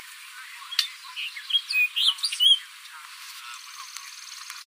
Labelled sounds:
Orchard Oriole (Icterus spurius)
- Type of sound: song
- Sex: male
- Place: Milton, Sussex County, Delaware, United States
- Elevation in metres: 0
- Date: 2016-06-11 09:00
- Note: Bird singing in a nearby shrub, had a worm in its bill. Filtered out talking in the background and amplified